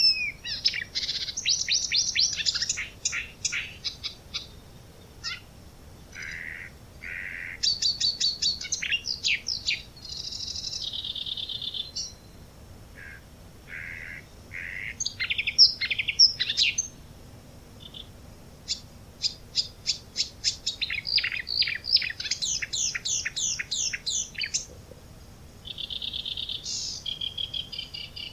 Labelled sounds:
Marsh Warbler (Acrocephalus palustris)
- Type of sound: song